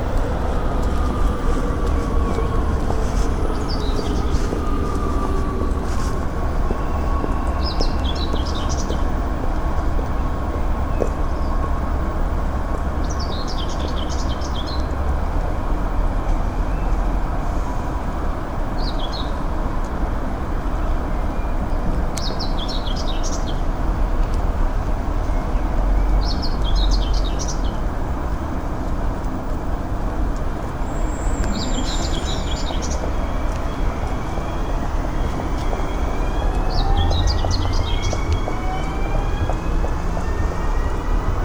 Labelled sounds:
Common Whitethroat (Curruca communis)
- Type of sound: song